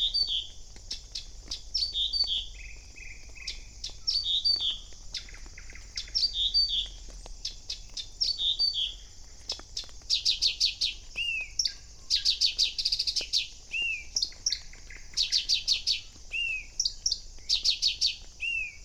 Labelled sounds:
Blyth's Reed Warbler (Acrocephalus dumetorum)
- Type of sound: song